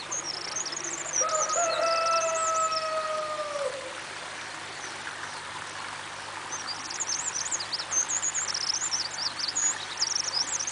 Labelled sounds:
Eurasian Wren (Troglodytes troglodytes)
- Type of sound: song